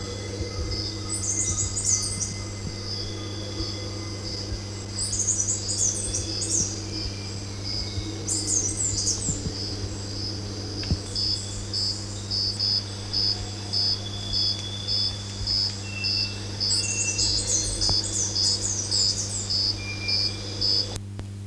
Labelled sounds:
Pale-tailed Barbthroat (Threnetes leucurus)
- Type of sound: song
- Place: Pantiacolla Lodge, Madre de Dios, Peru
- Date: 2001-10-09
- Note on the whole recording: Response to playback. Bird approached on playback. Recording (but not sound of interest) edited. series of high-pitched songs after pbk. Habitat: Evergreen lowland forest, Terra firme forest. Ref: PC13A351